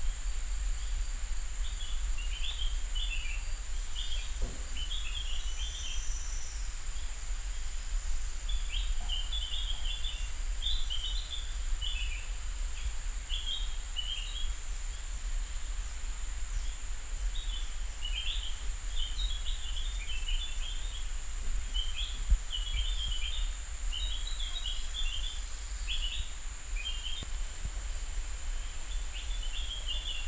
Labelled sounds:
Spectacled Bulbul (Ixodia erythropthalmos)
- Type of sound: song